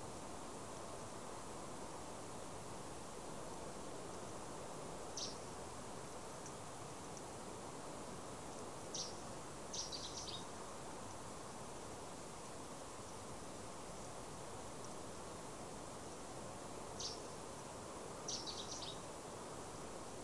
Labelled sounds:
Cetti's Warbler (Cettia cetti)
- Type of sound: song